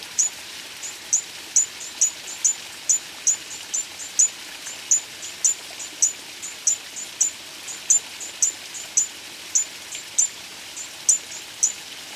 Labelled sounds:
Green-crowned Plovercrest (Stephanoxis lalandi)
- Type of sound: song